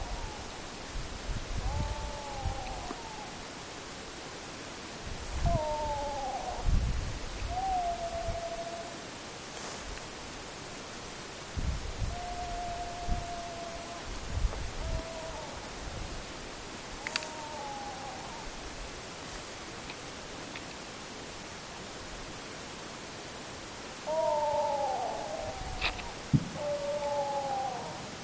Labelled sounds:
Zino's Petrel (Pterodroma madeira)
- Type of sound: song